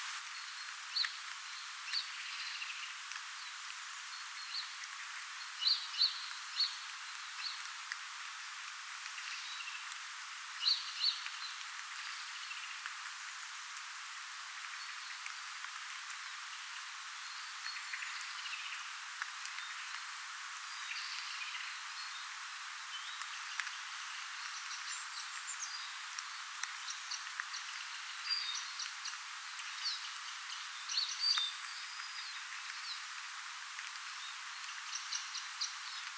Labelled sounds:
House Sparrow (Passer domesticus)
- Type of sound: call
- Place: Augsburg, Haunstetten-Ost, Siebentischwald, Germany
- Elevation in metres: 500
- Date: 2016-01-01 08:00